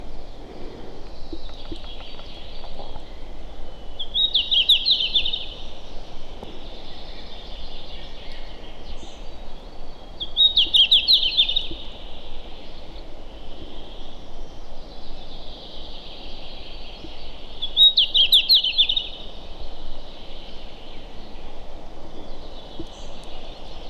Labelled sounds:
Red-flanked Bluetail (Tarsiger cyanurus)
- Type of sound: song
- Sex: male
- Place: Tuominkursu nature reserve, Sweden
- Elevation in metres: 260
- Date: 2021-06-05 06:30
- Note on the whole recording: 2k male